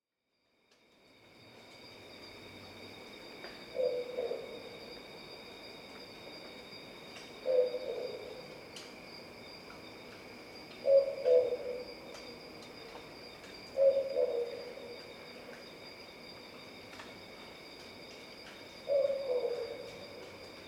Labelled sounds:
Australian Boobook (Ninox boobook)
- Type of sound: song
- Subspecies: boobook
- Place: Diggings Rd, Eungella, Queensland, Australia
- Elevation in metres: 850
- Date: 2018-09-08 19:30